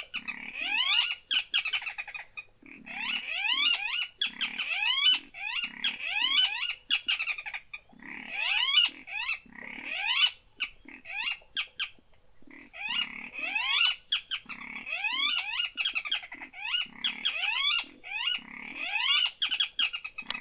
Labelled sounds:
Blackish Rail (Pardirallus nigricans)
- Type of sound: song